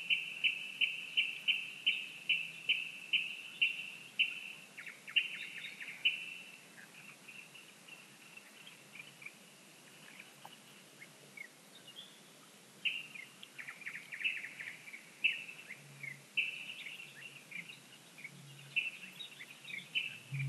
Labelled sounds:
Water Rail (Rallus aquaticus)
- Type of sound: song